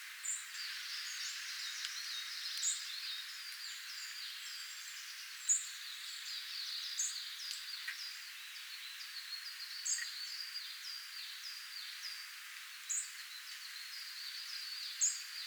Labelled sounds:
Eurasian Nuthatch (Sitta europaea)
- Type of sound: call
- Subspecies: asiatica
- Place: Baikal Ringing Station, Tankhoy, Irkutsk, Russian Federation
- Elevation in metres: 440
- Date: 2018-06-06 12:43